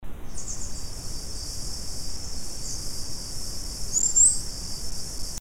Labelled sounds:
Golden-breasted Fruiteater (Pipreola aureopectus)
- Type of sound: call
- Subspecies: aureopectus
- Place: Reserva La Forzosa (Vereda Roble arriba), Anori, Antioquia, Colombia
- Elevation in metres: 1800
- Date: 2000-06-03 12:30